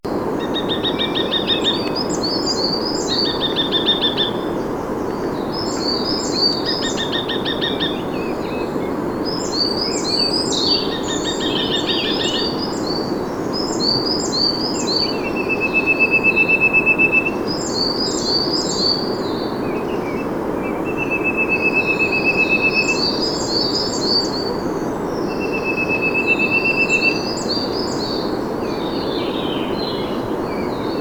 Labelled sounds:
Corsican Nuthatch (Sitta whiteheadi)
- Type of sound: call, song
- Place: Vivario, Haute-Corse, Corsica, France
- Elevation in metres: 1100
- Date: 2014-04-24 08:30
- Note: Recording starts with several times Kee-kee-kee (contact?) call followed by several times song. at 0:14 sec. Coal tit dominantly present in recording